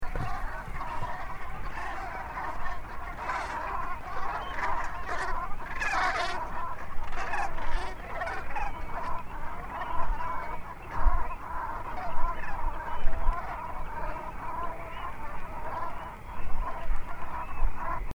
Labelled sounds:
Brant Goose (Branta bernicla)
- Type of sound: call, flight call
- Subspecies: bernicla
- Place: Frampton Marsh, Lincolnshire, United Kingdom
- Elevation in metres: 10
- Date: 2020-02-25 08:00
- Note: Calls from birds around pools behind sea wall